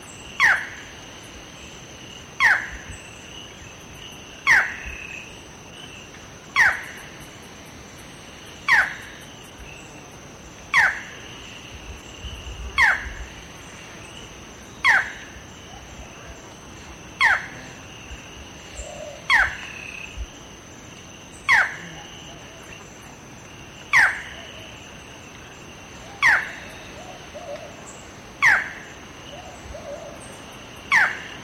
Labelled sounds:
Barred Forest Falcon (Micrastur ruficollis)
- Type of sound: Song